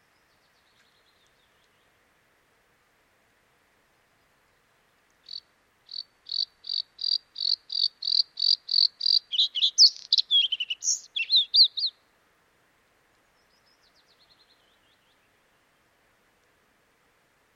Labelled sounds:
Bluethroat (Luscinia svecica)